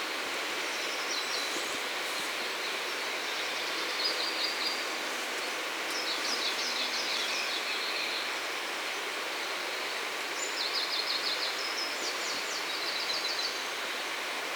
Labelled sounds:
Lesser Whitethroat (Curruca curruca)
- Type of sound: call